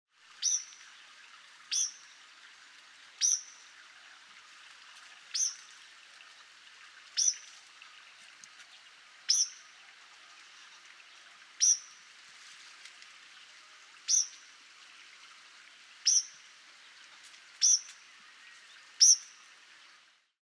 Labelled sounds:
Baglafecht Weaver (Ploceus baglafecht)
- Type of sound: call
- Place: Aliyu Amba area, Ethiopia
- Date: 2015-12-03 9:00